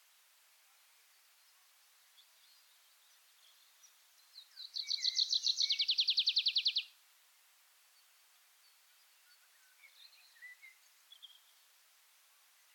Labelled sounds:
Tree Pipit (Anthus trivialis)
- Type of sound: song
- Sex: male
- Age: adult
- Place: Gmina Łabowa (near Barnowiec), Nowy Sącz County, Lesser Poland Voivodeship, Poland
- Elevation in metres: 850
- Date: 2022-06-04 13:00